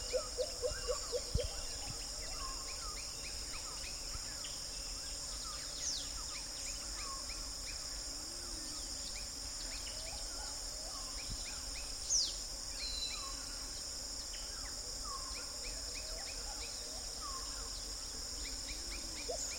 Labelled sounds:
Pheasant Coucal (Centropus phasianinus)
- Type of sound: song
- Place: Wasur National Park, Papua, Indonesia
- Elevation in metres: 10
- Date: 2012-10-12 06:11
- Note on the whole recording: [Recorded at "Camp Caruk" an army post near the PNG frontier a bit north of Wasur NP] The loud hissing sound is the call of the Fawn-breasted Bowerbird